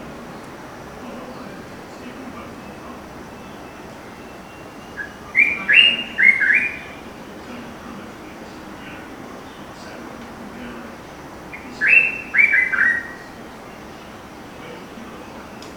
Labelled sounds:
Dark-capped Bulbul (Pycnonotus tricolor)
- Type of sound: song